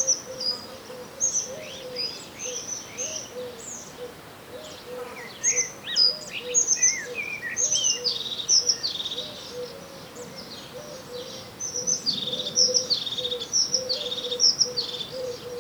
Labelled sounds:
European Crested Tit (Lophophanes cristatus)
- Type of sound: song